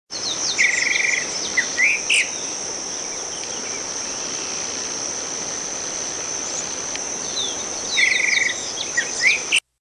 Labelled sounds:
Tropical Mockingbird (Mimus gilvus)
- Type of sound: song
- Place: Brazil Comandatuba Island, Una, Bahia, Brazil
- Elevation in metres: 0
- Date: 2011-01-23